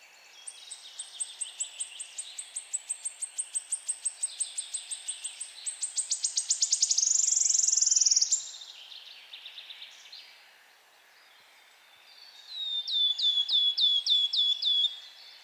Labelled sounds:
Wood Warbler (Phylloscopus sibilatrix)
- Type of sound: song